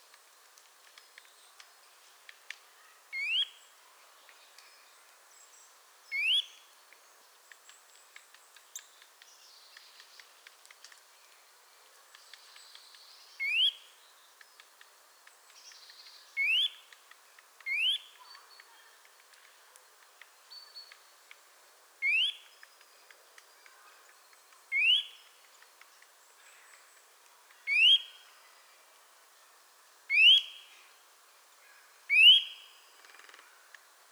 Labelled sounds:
Eurasian Nuthatch (Sitta europaea)
- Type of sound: call